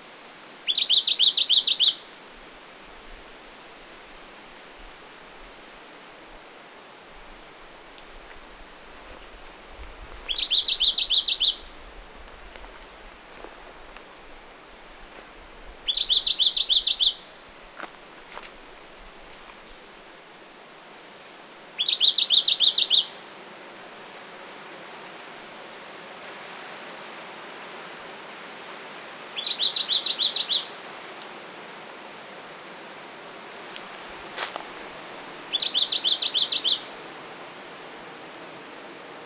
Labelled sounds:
Rufous-throated Wren-Babbler (Spelaeornis caudatus)
- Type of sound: song